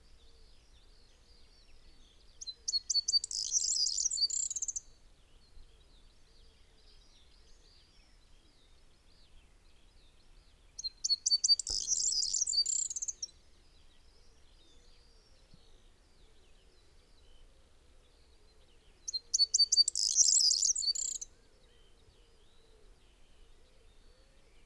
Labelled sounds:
Corn Bunting (Emberiza calandra)
- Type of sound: song